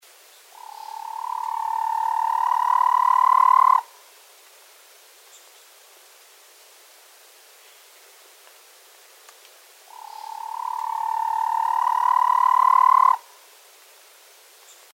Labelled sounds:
White-breasted Tapaculo (Eleoscytalopus indigoticus)
- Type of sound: song
- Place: Parque Natural do Caraça, MG, Brazil
- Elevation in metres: 1250
- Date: 2004-06-02 07:30